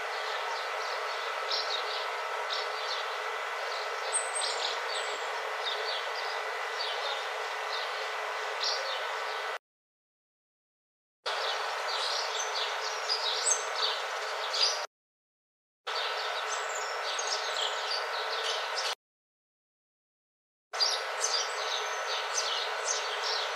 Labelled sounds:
Little Swift (Apus affinis)
- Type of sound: flight call